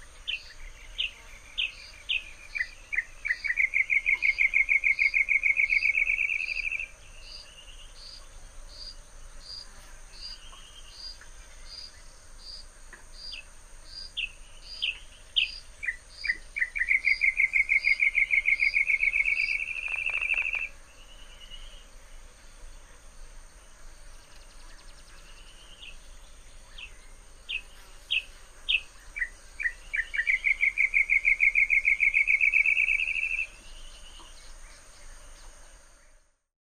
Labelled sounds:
White-winged Swamp Warbler (Bradypterus carpalis)
- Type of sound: song